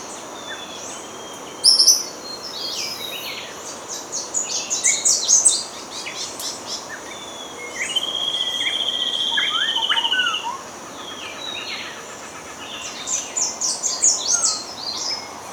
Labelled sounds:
Trilling Gnatwren (Ramphocaenus melanurus)
- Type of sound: song